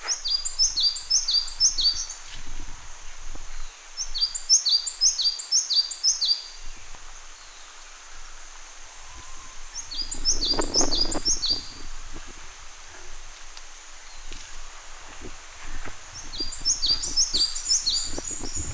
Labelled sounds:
Cinereous Tit (Parus cinereus)
- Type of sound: song
- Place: Kaziranga National Park, Sohola Beel, Assam, India
- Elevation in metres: 70
- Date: 2017-03-09 09:00
- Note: One in big tree next to big lake, in Eastern Range